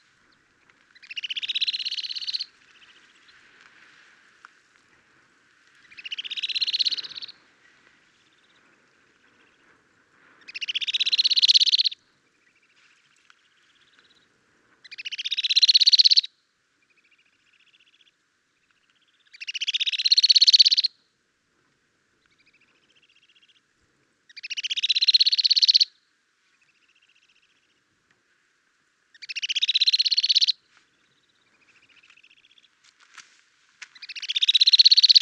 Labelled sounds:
Cordilleran Canastero (Asthenes modesta)